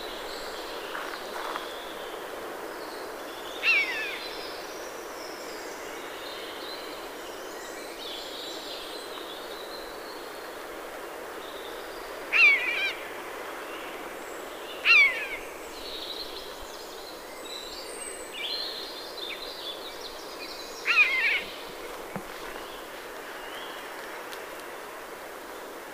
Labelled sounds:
Common Buzzard (Buteo buteo)